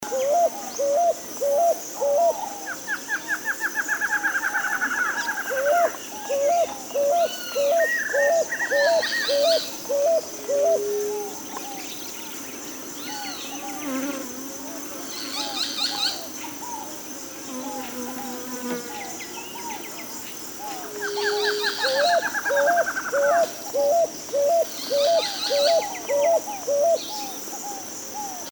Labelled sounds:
Picui Ground Dove (Columbina picui)
- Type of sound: song
- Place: Januária, Minas Gerais, Brazil
- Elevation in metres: 800
- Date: 2002-02-10 08:53
- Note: Road along left bank of Rio Sao Francisco. Riparian thickets and farmland